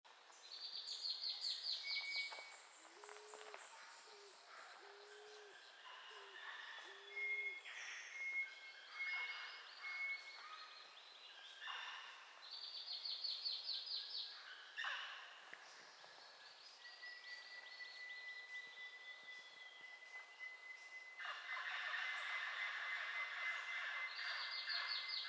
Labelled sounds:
Southern Nightingale-Wren (Microcerculus marginatus)
- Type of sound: song
- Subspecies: marginatus
- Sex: male
- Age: adult
- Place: below Sadiri Lodge, Bolivia
- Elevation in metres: 500
- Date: 2023-11-05 07:27
- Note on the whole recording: not seen; one song series; another after interval shortened at 0:36